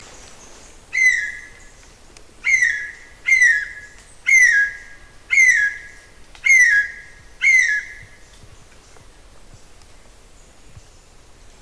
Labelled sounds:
Subtropical Cacique (Cacicus uropygialis)
- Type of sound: song
- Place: San Isidro lodge, Napo, Ecuador
- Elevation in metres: 1800
- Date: 2006-02-12 17:00
- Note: ID certainty 100%. (Archiv. tape 191 side A track 32 seq. A)